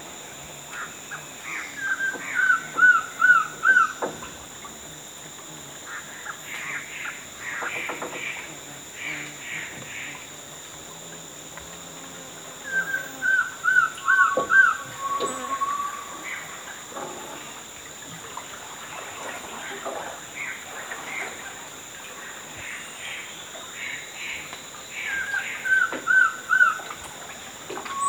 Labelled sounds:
Collared Trogon (Trogon collaris)
- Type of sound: song